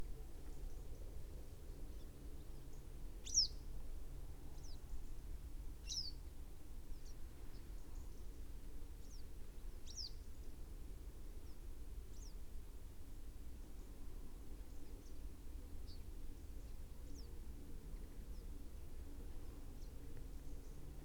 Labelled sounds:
Western Yellow Wagtail (Motacilla flava)
- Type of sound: call, flight call
- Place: Ryedale District (near West Heslerton), North Yorkshire, England, United Kingdom
- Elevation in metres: 160
- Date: 2017-08-02 07:14
- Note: Yellow wagtail calls ... not filtered ... parabolic ... background noise ... birds nested in a potato field ... upto two adults and three fledglings present